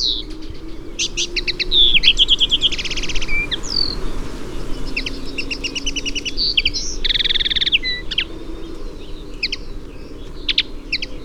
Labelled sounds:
Common Linnet (Linaria cannabina)
- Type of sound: song